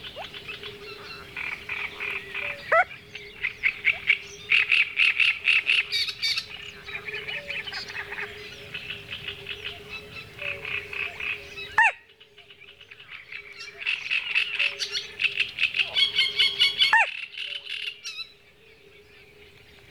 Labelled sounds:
Little Crake (Zapornia parva)